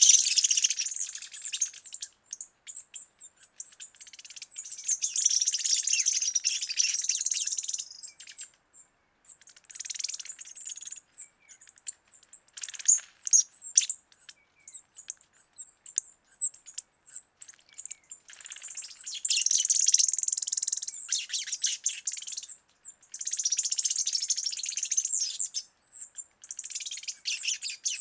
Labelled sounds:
Orange-browed Hemispingus (Kleinothraupis calophrys)
- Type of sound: call